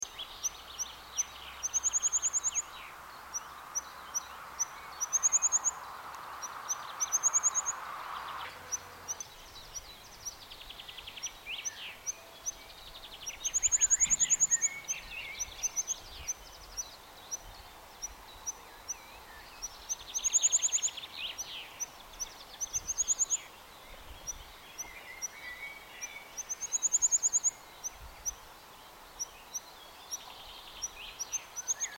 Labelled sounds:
Tree Pipit (Anthus trivialis)
- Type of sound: call
- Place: Beuningen, Losser, Overijssel, Netherlands
- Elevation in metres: 30
- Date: 2020-04-25 10:30
- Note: This roep comes from a pipit, but which one?